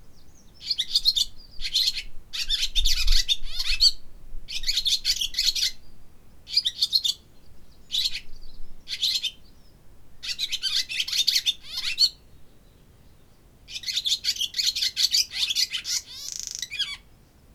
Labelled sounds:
Barn Swallow (Hirundo rustica)
- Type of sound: call